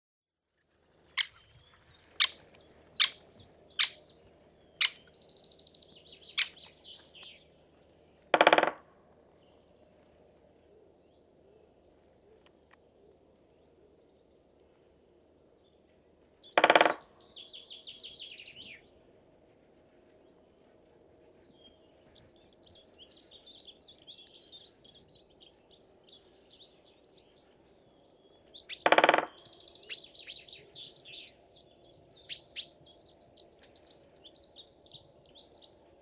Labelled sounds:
Great Spotted Woodpecker (Dendrocopos major)
- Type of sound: call, drumming
- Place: Helgøya, Ringsaker, Hedmark, Norway
- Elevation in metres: 280
- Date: 2017-05-02 09:50